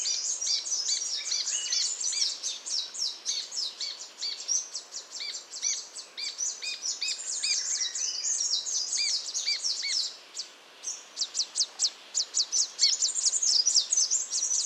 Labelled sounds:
Forest Double-collared Sunbird (Cinnyris fuelleborni)